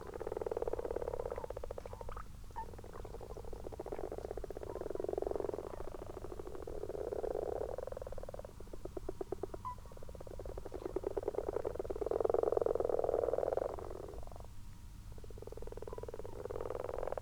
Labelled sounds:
Common Frog (Rana temporaria)
- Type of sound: advertisement call